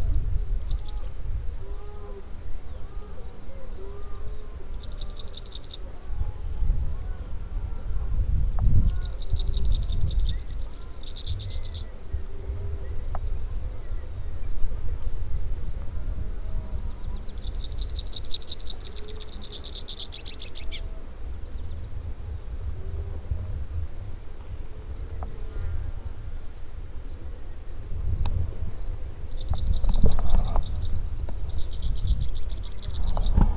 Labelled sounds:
Greater Yellow Finch (Sicalis auriventris)
- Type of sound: song